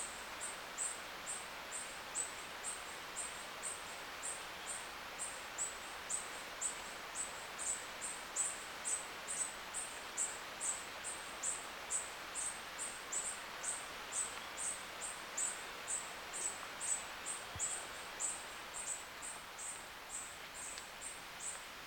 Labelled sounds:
Tawny-bellied Hermit (Phaethornis syrmatophorus)